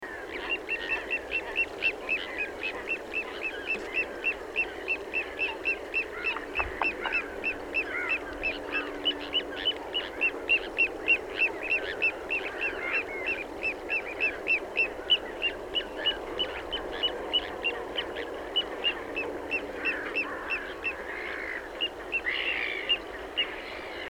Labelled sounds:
Little Ringed Plover (Charadrius dubius)
- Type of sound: call
- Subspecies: curonicus
- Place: Jaulnes, Seine-et-Marne, Île-de-France, France
- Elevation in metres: 50
- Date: 2016-03-24 16:00
- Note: On the ground